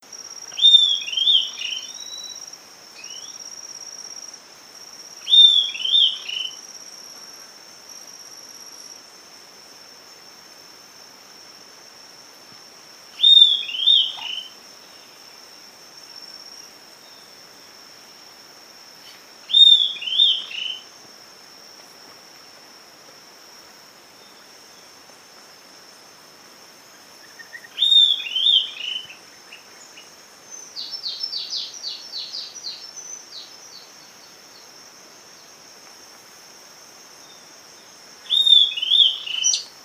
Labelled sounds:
Southern Antpipit (Corythopis delalandi)
- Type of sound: song
- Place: Fazenda Grotão, Planaltina, Brasilia, Distrito Federal, Brazil
- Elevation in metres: 1000
- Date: 2022-04-09 16:08